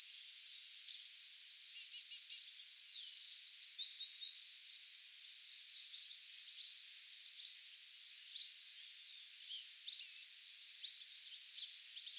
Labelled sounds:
Blue-grey Gnatcatcher (Polioptila caerulea)
- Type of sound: call
- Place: Tláhuac, Mexico City, Mexico
- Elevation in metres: 2200
- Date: 2020-09-02 07:30